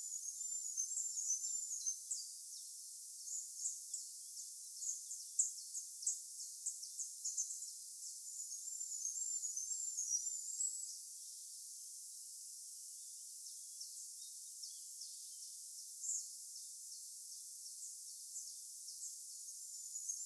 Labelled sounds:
Goldcrest (Regulus regulus)
- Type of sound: song